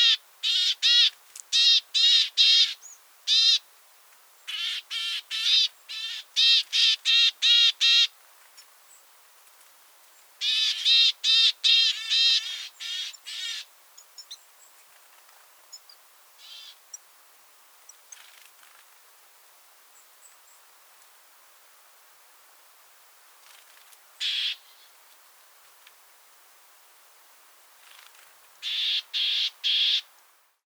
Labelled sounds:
Willow Tit (Poecile montanus)
- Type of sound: call